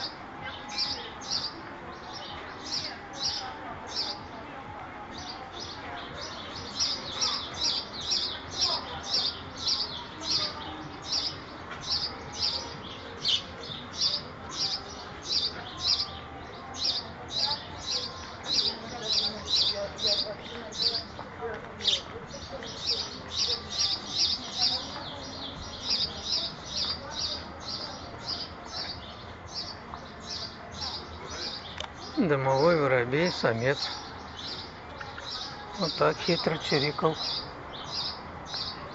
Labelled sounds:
House Sparrow (Passer domesticus)
- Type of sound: song